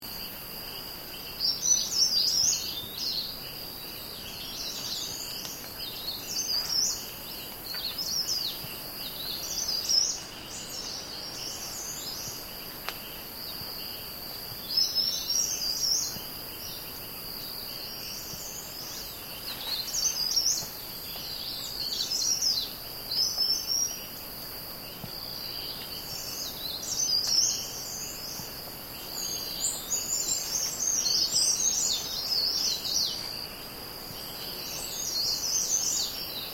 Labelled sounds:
Negros Leaf Warbler (Phylloscopus nigrorum)
- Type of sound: song
- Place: Negros; Mt. Canlaon, Philippines
- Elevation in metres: 1150
- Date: 2010-05-06
- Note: Previously published on AVoCet as AV10813. Certainty: 100%. ID determined by: not specifically indicated; recordist normally sees birds recorded and indicates if any question. GPS: estimate from Google Earth